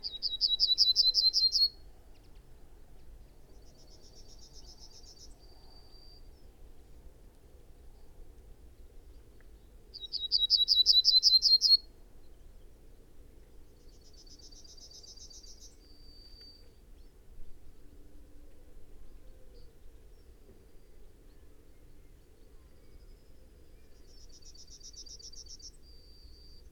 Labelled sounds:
Yellowhammer (Emberiza citrinella)
- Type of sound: song